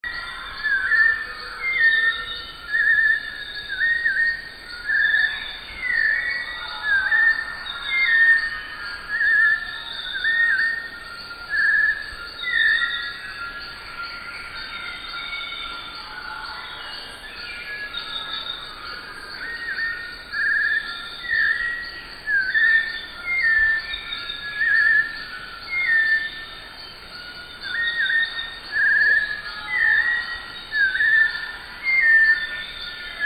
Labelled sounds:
White-necked Thrush (Turdus albicollis)
- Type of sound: song
- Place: Machadinho d'Oeste, Rondônia, Brazil
- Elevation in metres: 90
- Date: 2014-02-09 07:30